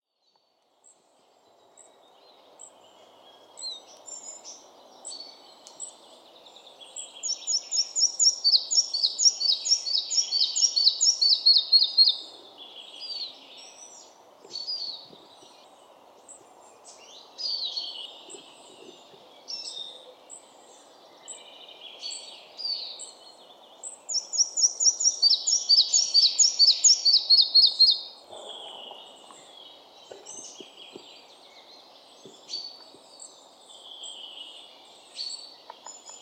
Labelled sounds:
Red-breasted Flycatcher (Ficedula parva)
- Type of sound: song
- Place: Stora Tuvan, Umeälvens delta nature reserve, Umeå, Västerbotten County, Sweden
- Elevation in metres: 4
- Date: 2020-05-26 08:30